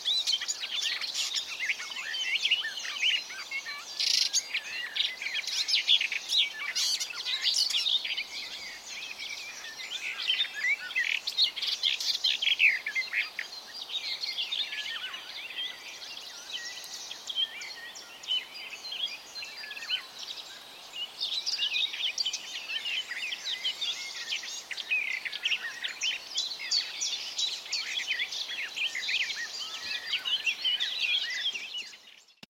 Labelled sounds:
Garden Warbler (Sylvia borin)
- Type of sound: song